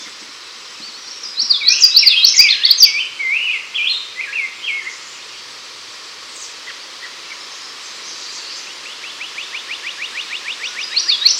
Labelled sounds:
Rose-breasted Grosbeak (Pheucticus ludovicianus)
- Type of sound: song
- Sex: male
- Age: adult
- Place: Antioch Township (near Spring Grove), Lake County, Illinois, United States
- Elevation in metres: 220
- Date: 2022-06-26 07:30